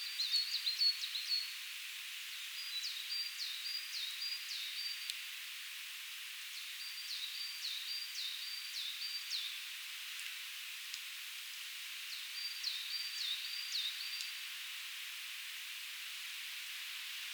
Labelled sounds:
Coal Tit (Periparus ater)
- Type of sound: song